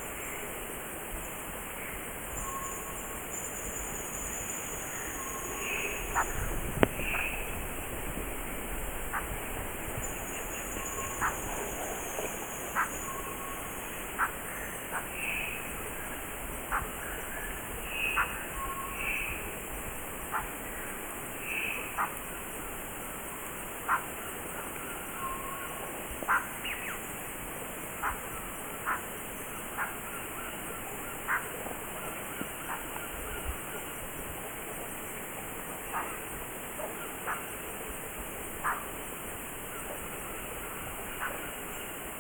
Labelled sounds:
Olive-flanked Ground Robin (Cossypha anomala)
- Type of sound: call